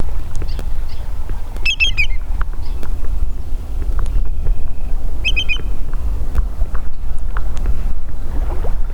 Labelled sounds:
Greater Yellowlegs (Tringa melanoleuca)
- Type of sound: flight call
- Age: adult
- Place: Portage Point (near Escanaba), Delta County, Michigan, United States
- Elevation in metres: 180
- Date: 2022-04-26 11:00
- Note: Unmodified recording. This morning 35 degrees with a wintry mix of snow and sleet. Pair of Greater Yellowlegs feeding in water just offshore of the beach at Portage Point. When I saw them, I tried to remain out of sight behind a shrub near them, but they saw me and took off, calling in flight. The bird that was flying in front was the one that made the first call. I am not sure which bird made the second call